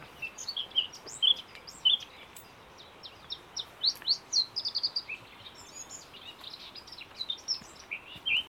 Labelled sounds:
Iberian Chiffchaff (Phylloscopus ibericus)
- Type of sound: song
- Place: North Norfolk District, Norfolk, England, United Kingdom
- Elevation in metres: 10
- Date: 2017-05-16 10:30